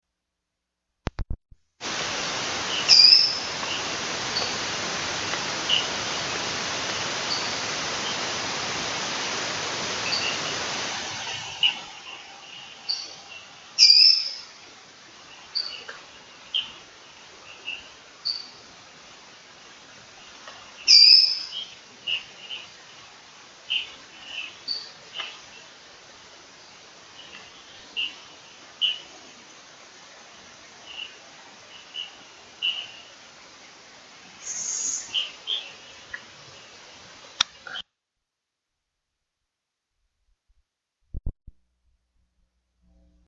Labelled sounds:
Brown-banded Antpitta (Grallaria milleri)
- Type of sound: call
- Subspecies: milleri
- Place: Murillo, Tolima, Colombia
- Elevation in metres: 2700
- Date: 2018-09-13 16:30
- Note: a couple calling from the inside of a wet undergrowth with a lot of moss and low branches. particularly close to a pasture edge